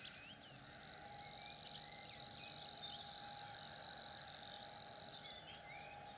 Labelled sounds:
Savi's Warbler (Locustella luscinioides)
- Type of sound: subsong
- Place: Hervester Bruch, Dorsten (Recklinghausen), Germany
- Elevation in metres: 30
- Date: 2023-04-22 06:55